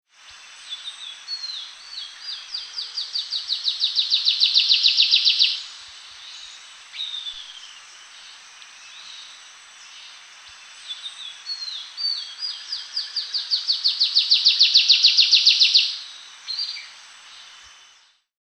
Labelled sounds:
Buff-rumped Warbler (Myiothlypis fulvicauda)
- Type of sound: song
- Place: RNA El Paujil, Santander, Colombia
- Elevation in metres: 310
- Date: 2011-02-03 06:15